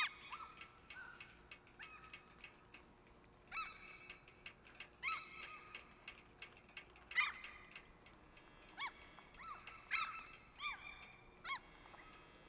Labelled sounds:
Short-billed Gull (Larus brachyrhynchus)
- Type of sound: call